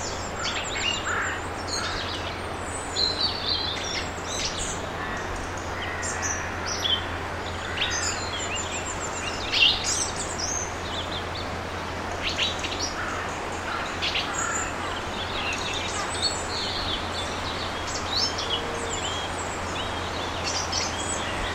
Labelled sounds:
Song Thrush (Turdus philomelos)
- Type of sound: subsong